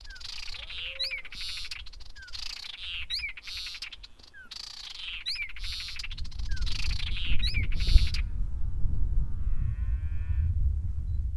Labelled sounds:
Apolinar's Wren (Cistothorus apolinari)
- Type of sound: song
- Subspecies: apolinari
- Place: Vereda Suse, Aquitania, Lago de Tota (5.495, -72.948) - Aquitania, Boyacá, Colombia
- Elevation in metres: 3015
- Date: 2020-03-15 08:30